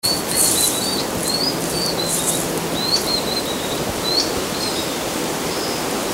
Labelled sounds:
Brown-capped Tyrannulet (Ornithion brunneicapillus)
- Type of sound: song
- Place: Parque Metropolitano, Panama City, Panama
- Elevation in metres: 20
- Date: 2009-01-17